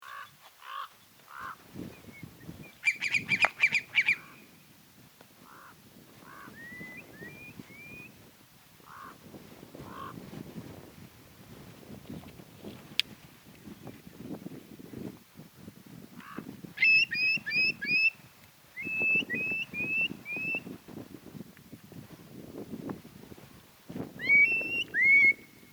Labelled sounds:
Long-billed Curlew (Numenius americanus)
- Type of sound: call
- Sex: female, male
- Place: Winnemucca, Humboldt County, Nevada, United States
- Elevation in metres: 1500
- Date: 2019-05-24 14:00
- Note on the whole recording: About 30-50m away in degraded, overgrazed hillside. Pair flying around me, seemingly agitated, possibly near a nest. At the beginning of the recording the pair is chasing away a Common Raven that started flying towards them